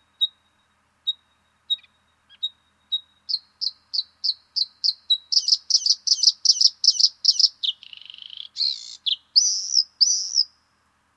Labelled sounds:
Bluethroat (Luscinia svecica)
- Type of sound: song